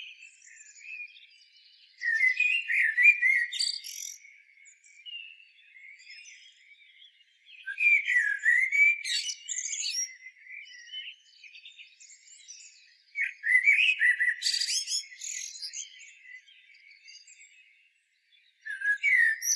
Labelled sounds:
Common Blackbird (Turdus merula)
- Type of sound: song